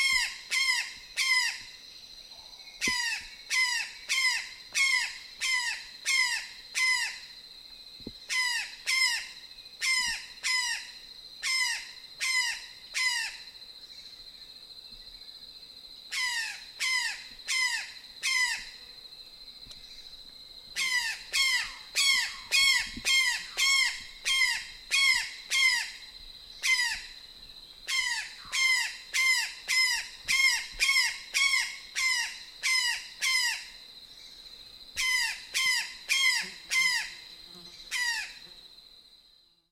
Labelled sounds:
Brown Jay (Psilorhinus morio)
- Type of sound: call